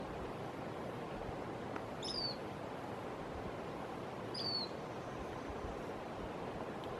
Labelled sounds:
Lemon-browed Flycatcher (Conopias cinchoneti)
- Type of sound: call
- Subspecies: cinchoneti
- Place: V/ Patoyaco San Francisco, Putumayo, Colombia
- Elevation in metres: 1800
- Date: 2015-11-23 03:30